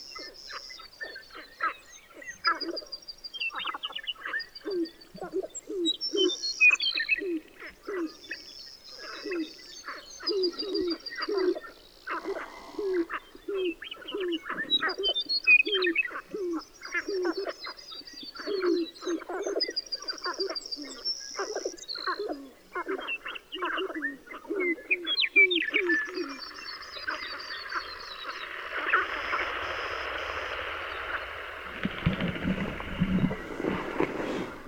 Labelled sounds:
Sharp-tailed Grouse (Tympanuchus phasianellus)
- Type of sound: lek display